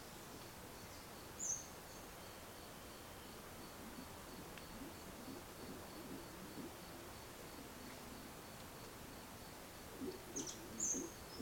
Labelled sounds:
Longuemare's Sunangel (Heliangelus clarisse)